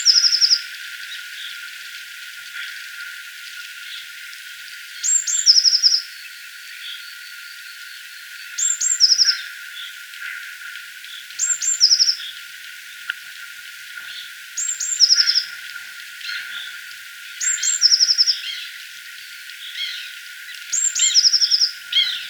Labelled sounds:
Eurasian Blue Tit (Cyanistes caeruleus)
- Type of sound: song
- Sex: male
- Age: adult
- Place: Borskiy Rayon, Nizhegorodskaya oblast', Russian Federation
- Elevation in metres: 70
- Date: 2020-05-05 12:25